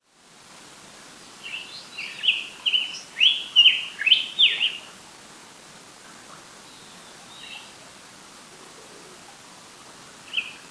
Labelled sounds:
Hepatic Tanager (Piranga hepatica)
- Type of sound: song
- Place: Upper Cave Creek, Chiricahua Mountains, Cochise County, Arizona, United States
- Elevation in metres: 1700
- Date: 2016-05-30 06:24